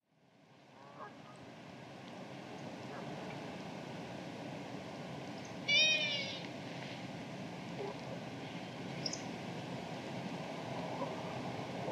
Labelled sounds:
Long-eared Owl (Asio otus)
- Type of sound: song
- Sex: female
- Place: Berg, Vännäs Municipality, Västerbottens län, Sweden
- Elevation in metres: 80
- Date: 2022-04-18 21:30